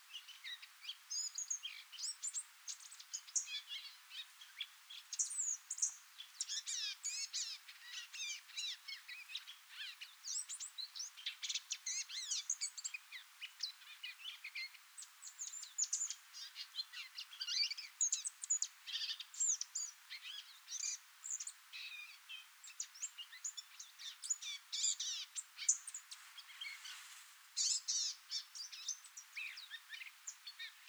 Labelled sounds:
Blue-grey Gnatcatcher (Polioptila caerulea)